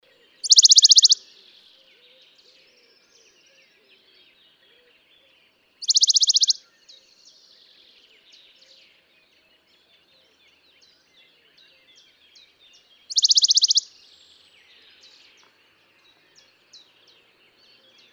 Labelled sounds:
Western Bonelli's Warbler (Phylloscopus bonelli)
- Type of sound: song
- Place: Nantoux, Côte-d'Or, Bourgogne, France
- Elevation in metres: 360
- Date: 2009-05-08 08:00